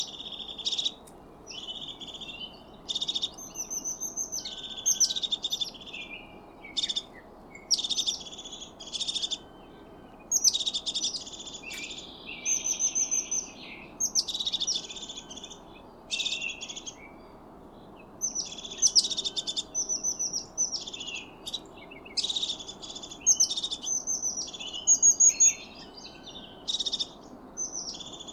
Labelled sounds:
European Crested Tit (Lophophanes cristatus)
- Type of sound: duet, song
- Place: Oder-Spree (near Spreenhagen), Brandenburg, Germany
- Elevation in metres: 40
- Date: 2020-04-24 07:13